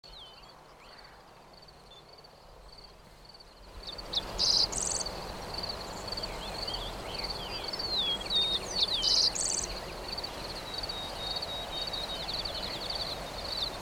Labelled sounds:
Dickcissel (Spiza americana)
- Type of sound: song
- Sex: male
- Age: adult
- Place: Suffield, Hartford County, Connecticut, United States
- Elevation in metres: 80
- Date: 2021-06-05 06:00
- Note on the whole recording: Male singing from top of dead weeds near stone wall 8m away, female was seen nearby